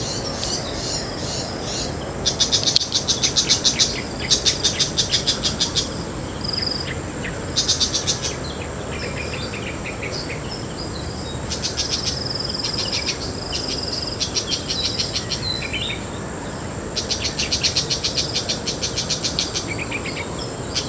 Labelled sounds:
Brown Shrike (Lanius cristatus)
- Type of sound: call